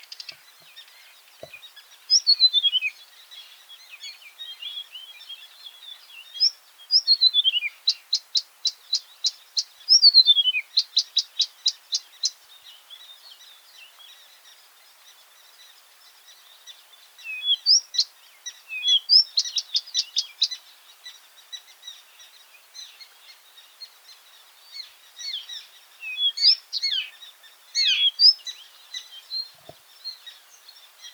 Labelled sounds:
Blyth's Reed Warbler (Acrocephalus dumetorum)
- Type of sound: song
- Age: adult
- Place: Gmina Podegrodzie (near Podegrodzie), nowosądecki, Lesser Poland Voivodeship, Poland
- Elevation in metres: 300
- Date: 2020-06-13 06:30